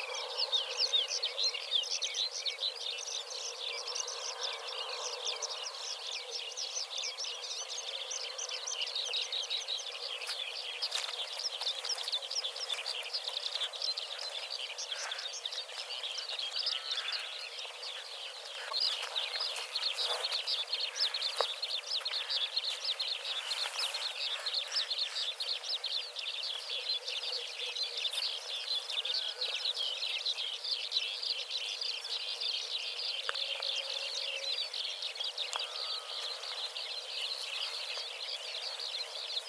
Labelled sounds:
Oriental Skylark (Alauda gulgula)
- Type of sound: song